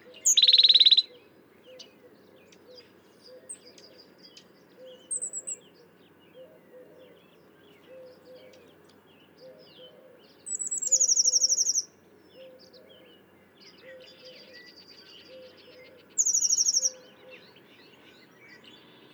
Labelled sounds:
Oak Titmouse (Baeolophus inornatus)
- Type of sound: song